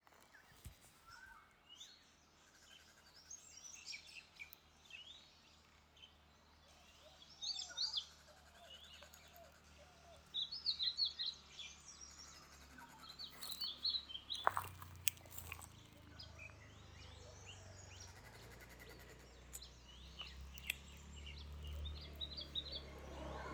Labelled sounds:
Whistler's Warbler (Phylloscopus whistleri)
- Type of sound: song, Courtship
- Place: Rathuwadhab, Pauri Garhwal, Uttarakhand, India
- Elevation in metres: 700
- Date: 2024-04-21 07:14